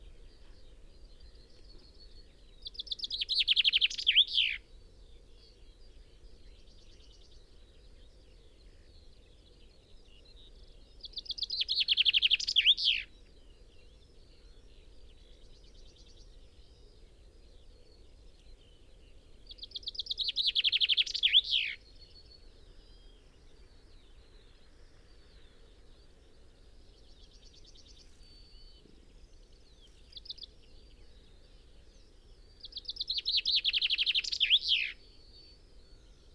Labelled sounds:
Common Chaffinch (Fringilla coelebs)
- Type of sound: song
- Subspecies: coelebs
- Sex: male
- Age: adult
- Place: Ryedale District, (near West Lutton), North Yorkshire, England, United Kingdom
- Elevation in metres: 160
- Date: 2020-06-02 07:01
- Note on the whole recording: Chaffinch song ... dpa 4060s in parabolic to MIxPre3 ... not edited ... background noise